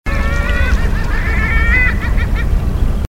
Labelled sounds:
Heermann's Gull (Larus heermanni)
- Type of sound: call
- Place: Rocky Point Bird Observatory, Metchosin, Vancouver Island, BC, Canada
- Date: 2012-09-03 07:06